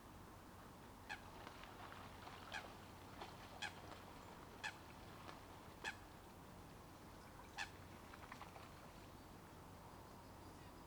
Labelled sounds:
Eurasian Coot (Fulica atra)
- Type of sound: call
- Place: Gmina Milicz (near Ruda Sułowska), Milicz County, Lower Silesian Voivodeship, Poland
- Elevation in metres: 90
- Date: 2020-08-14 16:45
- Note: Large fish-pond complex, Recorder Zoom H1N, no edit